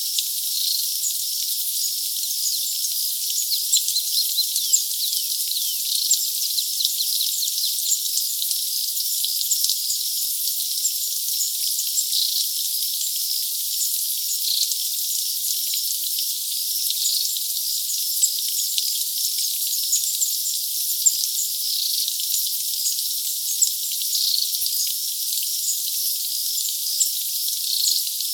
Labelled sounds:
Cinnamon Bracken Warbler (Bradypterus cinnamomeus)
- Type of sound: call